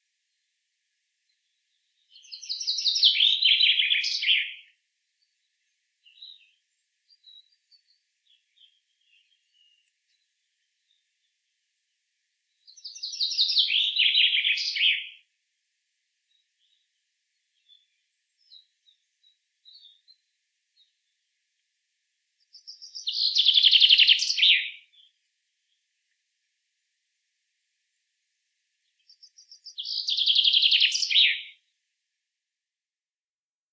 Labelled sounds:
Common Chaffinch (Fringilla coelebs)
- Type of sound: song